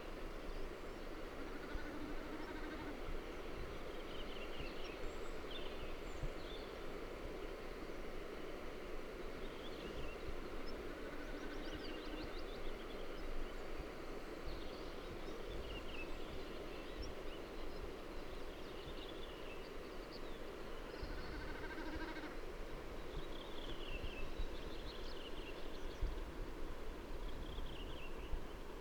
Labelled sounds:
Common Snipe (Gallinago gallinago)